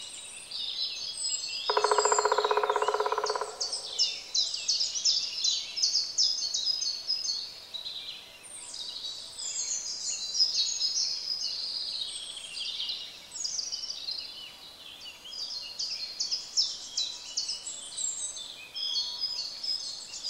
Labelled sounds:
Black Woodpecker (Dryocopus martius)
- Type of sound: drumming, song
- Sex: female, male
- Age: adult
- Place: Göttingen (near Gleichen), Niedersachsen, Germany
- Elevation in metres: 220
- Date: 2020-05-10 11:00
- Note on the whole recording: 23 times drumming within 13 min. From min 10:40 different calls (also female)